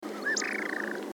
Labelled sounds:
Common Shelduck (Tadorna tadorna)
- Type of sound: call
- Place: Hillion, Côtes-d'Armor, Bretagne, France
- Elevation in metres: 0
- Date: 2016-04-18 20:00
- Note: One typical ( and not loud!) display call uttered throwing the head back